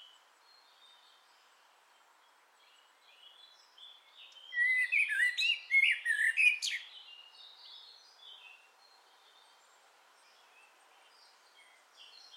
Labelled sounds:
Common Blackbird (Turdus merula)
- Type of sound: song